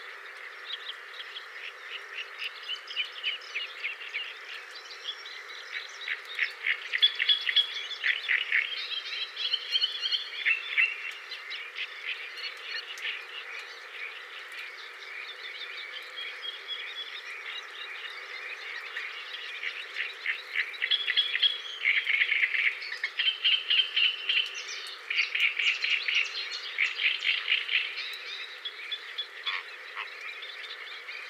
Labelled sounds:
Great Reed Warbler (Acrocephalus arundinaceus)
- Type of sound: song